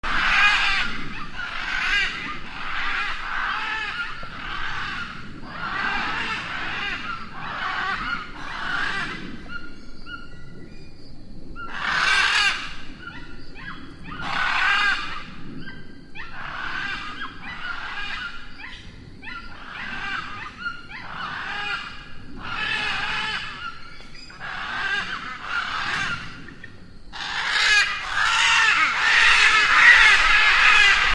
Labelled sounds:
Blue-and-yellow Macaw (Ara ararauna)
- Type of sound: call
- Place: Floresta Amazonica Hotel, Alta Floresta, MT, Brazil
- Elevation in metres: 280
- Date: 2011-09-29 07:12
- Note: Very agitated birds circling about the pair of Harpy Eagles at the nest tree